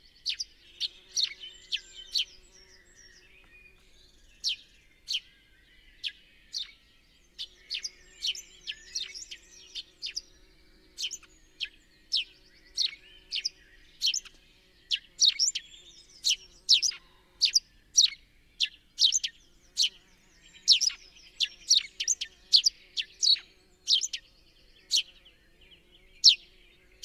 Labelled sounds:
Eurasian Tree Sparrow (Passer montanus)
- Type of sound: call
- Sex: male
- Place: Ryedale District (near Helperthorpe), North Yorkshire, England, United Kingdom
- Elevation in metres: 80
- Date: 2014-04-17 05:32